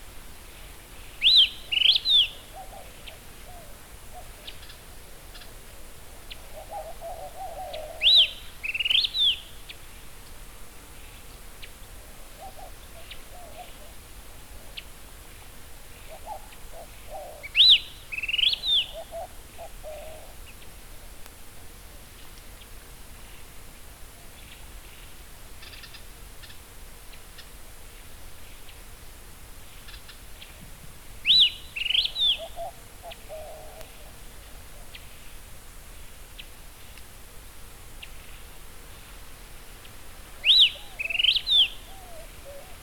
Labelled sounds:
Pileated Flycatcher (Xenotriccus mexicanus)
- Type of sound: song